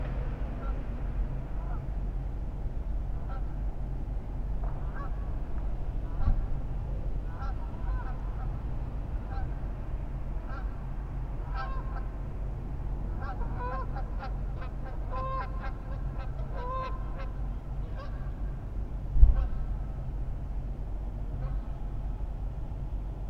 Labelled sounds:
Canada Goose (Branta canadensis)
- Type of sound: nocturnal flight call
- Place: Bremerhaven, Bremen, Germany
- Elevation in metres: 10
- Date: 2024-04-15 00:00